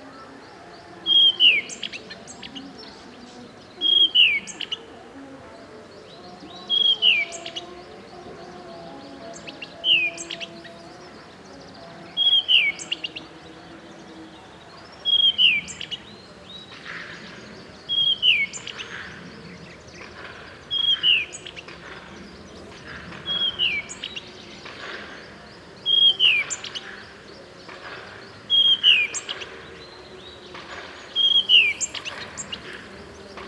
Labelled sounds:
Abyssinian Ground Thrush (Geokichla piaggiae)
- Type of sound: song